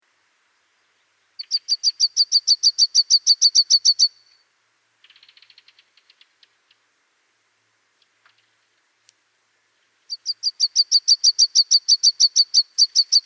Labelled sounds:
Water Pipit (Anthus spinoletta)
- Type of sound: song
- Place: Garmisch-Partenkirchen (near Grainau), Upper Bavaria, Bavaria, Germany
- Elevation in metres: 2000
- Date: 2014-06-06 19:00